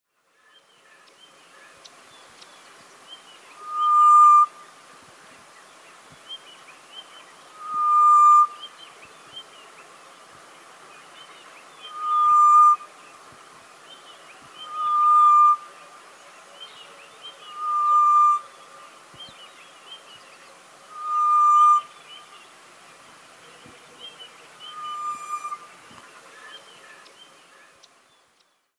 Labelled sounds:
Grey-headed Bushshrike (Malaconotus blanchoti)
- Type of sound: song
- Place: Mjejane Private Game Reserve, Hectorspruit, Mpumalanga, South Africa
- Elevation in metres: 220
- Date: 2017-07-09 08:00
- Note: The drawn-out whistle that gives this species its Afrikaans name Spookvoel (ghost bird)